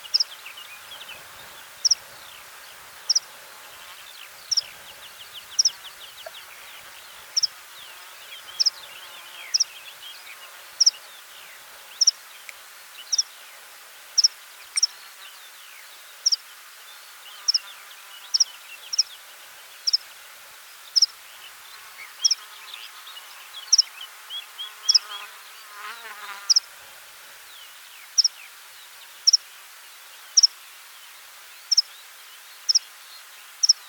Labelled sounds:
Meadow Pipit (Anthus pratensis)
- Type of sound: alarm call